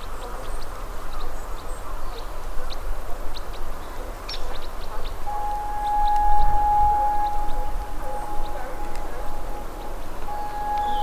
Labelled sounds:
Hairy Woodpecker (Leuconotopicus villosus)
- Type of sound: call